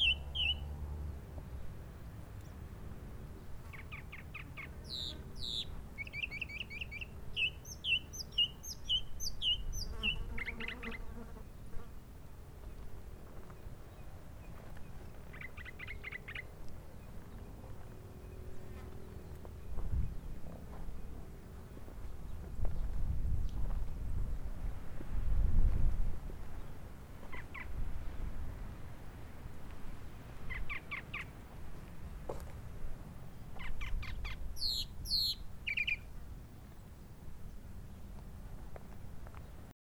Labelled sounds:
Chalk-browed Mockingbird (Mimus saturninus)
- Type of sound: song
- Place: Estancia La Malvina, Santa Rosa, Capital, La Pampa, Argentina
- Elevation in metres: 60
- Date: 2011-11-12